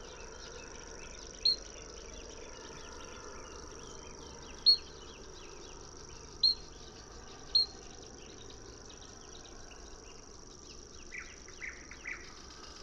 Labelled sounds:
Marsh Warbler (Acrocephalus palustris)